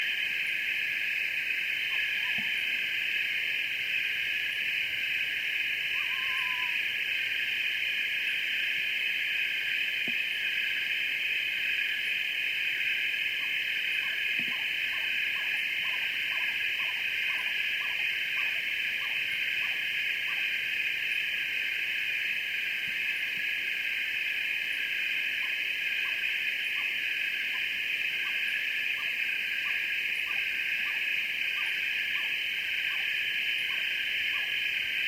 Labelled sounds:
Western Screech Owl (Megascops kennicottii)
- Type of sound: alarm call
- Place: Angeles National Forest, Angeles Crest Highway mile 44.0, Los Angeles County, California, United States
- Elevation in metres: 1500
- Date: 2016-09-06 23:29
- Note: Alarm vocalizations heard in response to playback of a northern saw-whet owl recording. Recorded on a north-facing slope with thick canyon live oaks. This area partially burned in September 2009. Equipment: Sony PCM-M10 and a Sennheiser MKE-400. Edits: cropped